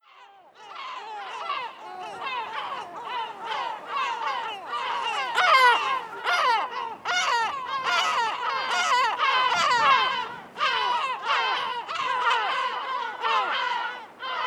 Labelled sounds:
Yellow-legged Gull (Larus michahellis)
- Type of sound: call, flight call
- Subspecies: michahellis
- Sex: female, male
- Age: juvenile
- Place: Marseille, Bouches-du-Rhône, Provence-Alpes-Côte d'Azur, France
- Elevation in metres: 40
- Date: 2015-07-13 21:00
- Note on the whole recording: Birds calling and surfing on a strong wind at dusk. High-pass filter (300Hz, 12dB)